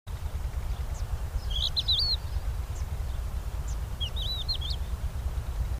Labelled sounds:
Crested Lark (Galerida cristata)
- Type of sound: flight call
- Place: sidi moussa-oualidia, el jadida, marruecos, Morocco
- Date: 2017-06-19